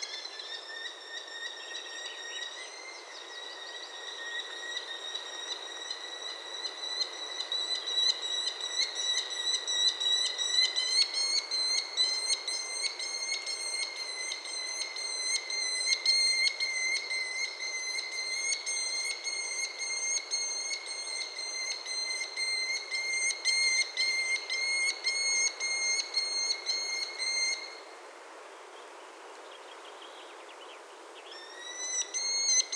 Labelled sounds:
Merlin (Falco columbarius)
- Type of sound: call